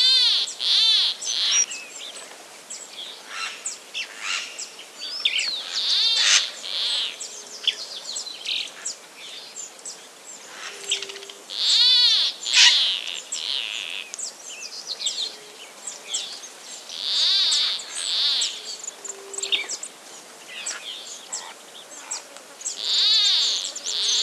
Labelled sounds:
White-tipped Plantcutter (Phytotoma rutila)
- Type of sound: song